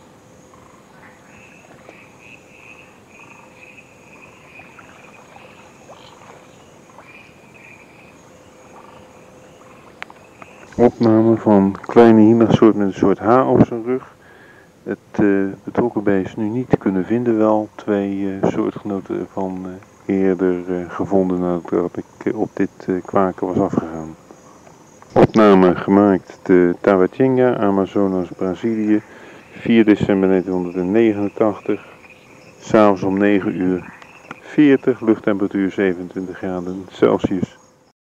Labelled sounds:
Dendropsophus rossalleni